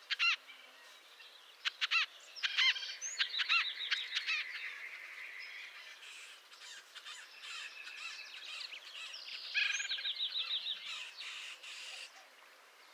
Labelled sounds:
White-breasted Nuthatch (Sitta carolinensis)